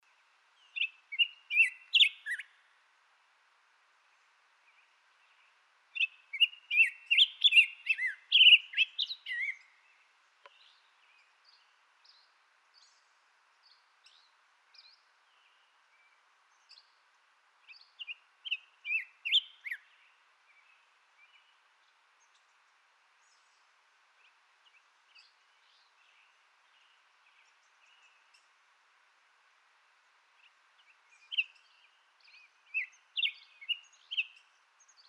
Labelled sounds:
Black-headed Grosbeak (Pheucticus melanocephalus)
- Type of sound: song
- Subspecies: melanocephalus
- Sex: male
- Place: Kingston Canyon, Toiyabe Range, Nevada, United States
- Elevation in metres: 2100
- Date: 2018-06-06 05:57
- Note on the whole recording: one-year-old male singing desultorily from an exposed perch on top of a 6m Cercocarpis